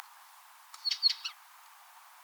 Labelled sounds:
Northern Wheatear (Oenanthe oenanthe)
- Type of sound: call
- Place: Main-Taunus (near Hochheim am Main), Darmstadt, Hessen, Germany
- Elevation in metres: 150
- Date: 2024-04-13 10:30